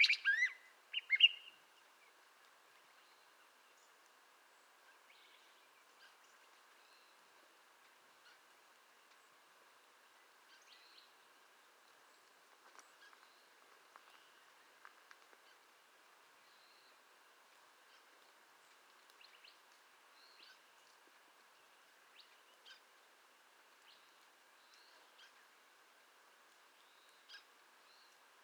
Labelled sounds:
Curve-billed Thrasher (Toxostoma curvirostre)